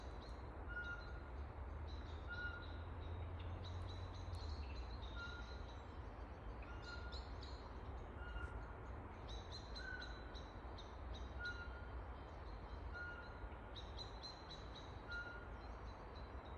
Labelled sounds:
Eurasian Pygmy Owl (Glaucidium passerinum)
- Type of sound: song
- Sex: male
- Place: Uppsala, Uppsala, Uppsala län, Sweden
- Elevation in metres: 50
- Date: 2023-02-14 17:08